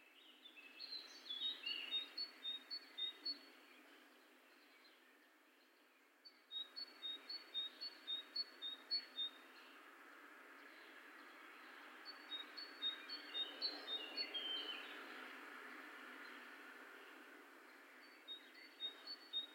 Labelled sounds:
Common Blackbird (Turdus merula)